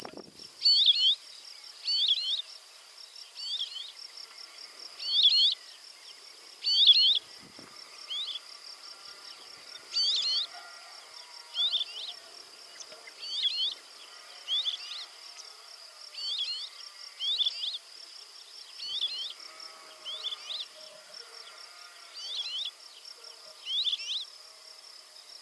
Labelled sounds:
Rock Sparrow (Petronia petronia)
- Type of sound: call
- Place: Arrondissement de Florac (near Vebron), Lozère, Occitanie, France
- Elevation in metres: 1100
- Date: 2023-05-04 09:00
- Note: Hameau de Gally